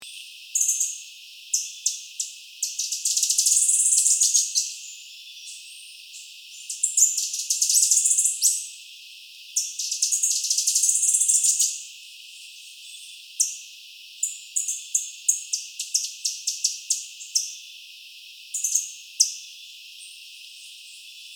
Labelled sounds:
Ashy-throated Bush Tanager (Chlorospingus canigularis)
- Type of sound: song
- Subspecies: signatus
- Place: Old Loja-Zamora road, Zamora-Chinchipe, Ecuador
- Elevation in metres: 1400
- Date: 2007-12-23 10:00